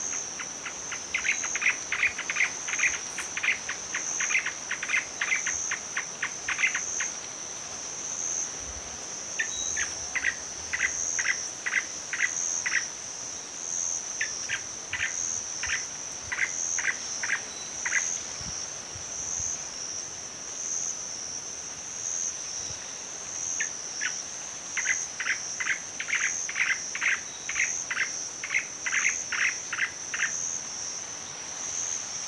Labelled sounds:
Southern White-fringed Antwren (Formicivora grisea)
- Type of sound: call